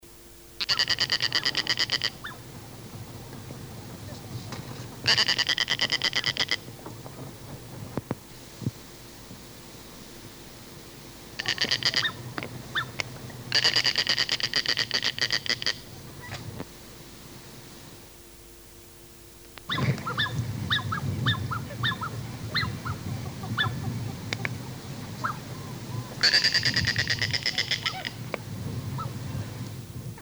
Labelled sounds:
Snail Kite (Rostrhamus sociabilis)
- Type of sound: scold of hovering immature
- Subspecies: sociabilis
- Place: Buenos Aires: Gral Lavalle, Argentina
- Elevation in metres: 1
- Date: 1984-02-25